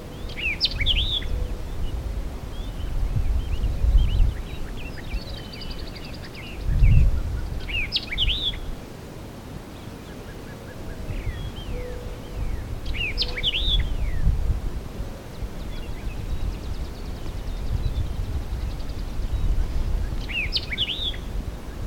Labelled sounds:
White-eyed Vireo (Vireo griseus)
- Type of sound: song